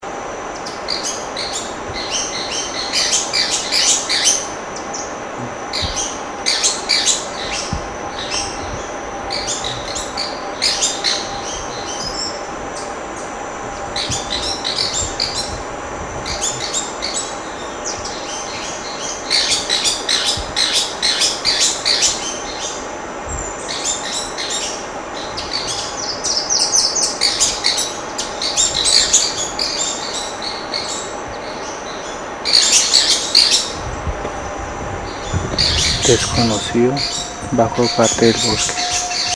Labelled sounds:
Crested Ant Tanager (Habia cristata)
- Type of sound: song
- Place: Parque Natural Tatama, Colombia
- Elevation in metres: 2400
- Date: 2013-03-26 10:00